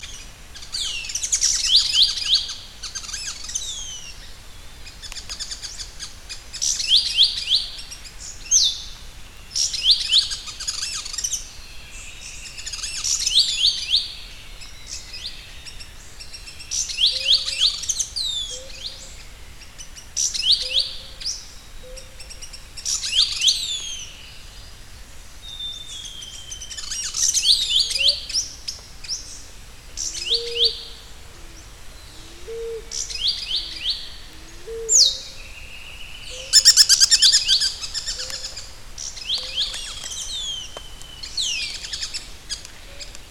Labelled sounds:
Rose-throated Becard (Pachyramphus aglaiae)